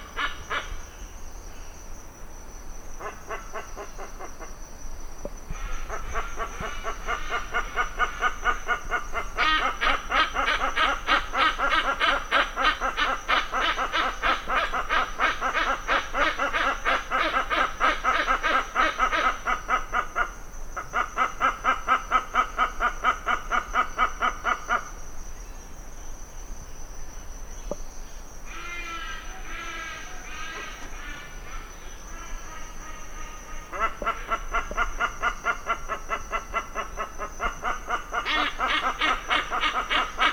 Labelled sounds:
Silvery-cheeked Hornbill (Bycanistes brevis)
- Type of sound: call